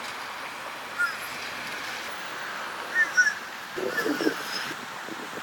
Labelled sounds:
Fish Crow (Corvus ossifragus)
- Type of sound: call, flight call
- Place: Howe Ave @ Jared, Cuyahoga Falls, Summit County, Ohio, United States
- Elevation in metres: 320
- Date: 2018-01-05 13:30